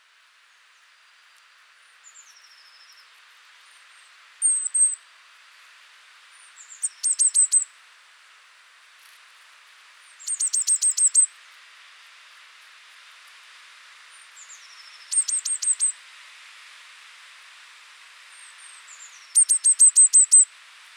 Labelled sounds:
Eurasian Blue Tit (Cyanistes caeruleus)
- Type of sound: alarm call, call, duet, song
- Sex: female, male
- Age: adult
- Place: Baskemölla, Simrishamn Municipality, Skåne län, Sweden
- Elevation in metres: 20
- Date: 2024-03-01 11:00
- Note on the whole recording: A couple was sitting in a hazlebush making different sounds. Then a sparrow hawk passed by, a blackbird came warning, one of the tits changed to a high-frequent warning sound, and after 1,5 minutes everything was back to normal again. Noise from the Baltic Sea. Editing: highpass filter and normalizing